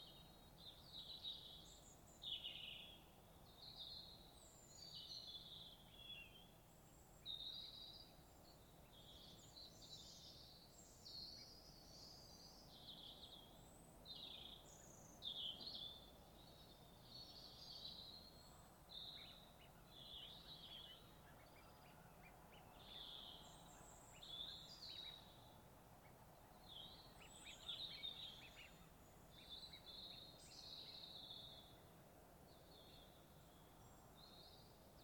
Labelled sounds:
Eurasian Wigeon (Mareca penelope)
- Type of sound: nocturnal flight call
- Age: adult
- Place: Great Britain (near Banbury), Oxfordshire, England, United Kingdom
- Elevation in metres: 100
- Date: 2021-03-23 03:31